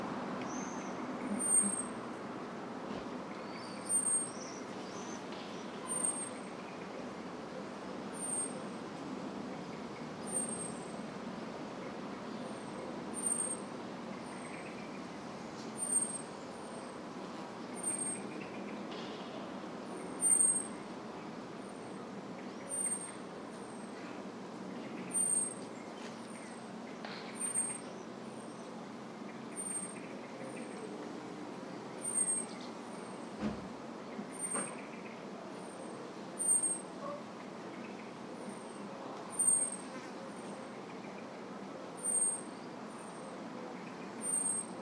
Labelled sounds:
Common Blackbird (Turdus merula)
- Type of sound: call
- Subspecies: merula
- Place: Norwich, Norfolk, England, United Kingdom
- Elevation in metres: 10
- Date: 2017-06-18 19:30
- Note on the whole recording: Very thin call notes (context unknown) from a male perched on its usual songpost tree